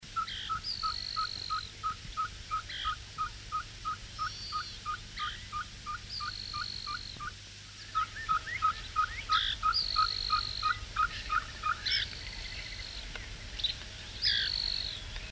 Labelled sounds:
Slender-billed Inezia (Inezia tenuirostris)
- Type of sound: song
- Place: Sabana Grande (aprox 20 km al W de la ciudad de Riohacha), Municipio Riohacha, La Guajira, Colombia
- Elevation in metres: 3
- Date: 2000-11-01